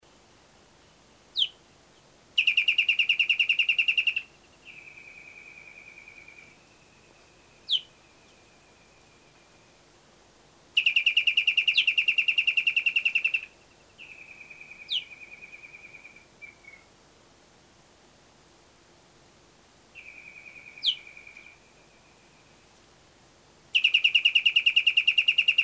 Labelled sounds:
Slaty-crowned Antpitta (Grallaricula nana)
- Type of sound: call
- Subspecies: nana
- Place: Zamora-Chinchipe: camp on Ventanilla-Christopher Parson trail, Reserva Tapichalaca, Ecuador
- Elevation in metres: 2420
- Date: 2005-09-04 09:10